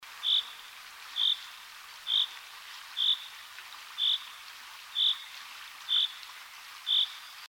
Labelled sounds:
Common Chaffinch (Fringilla coelebs)
- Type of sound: call
- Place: Garmisch-Partenkirchen (near Murnau), Oberbayern, Bayern, Germany
- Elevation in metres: 600
- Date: 2017-05-23 07:00